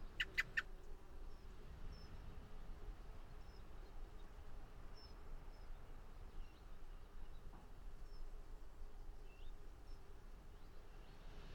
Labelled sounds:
Common Blackbird (Turdus merula)
- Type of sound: call